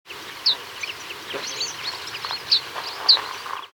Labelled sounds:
Lapland Longspur (Calcarius lapponicus)
- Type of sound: flight call
- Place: Nabben, Falsterbo, Sweden
- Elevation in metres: 0
- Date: 2023-09-15 08:24